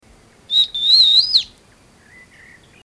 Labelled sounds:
Stripe-backed Antbird (Myrmorchilus strigilatus)
- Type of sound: song
- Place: Araripe National Forest, Crato, Ceará State, Brazil
- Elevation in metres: 900
- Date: 2007-01-20 06:00